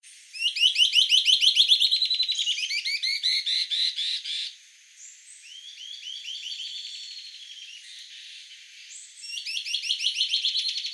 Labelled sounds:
Bicolored Antbird (Gymnopithys bicolor)
- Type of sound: song
- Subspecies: aequatorialis
- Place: Un Poco del Choco, Pichincha, Ecuador
- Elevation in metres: 1100
- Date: 2015-02-13 09:30
- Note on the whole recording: a pair at antswarm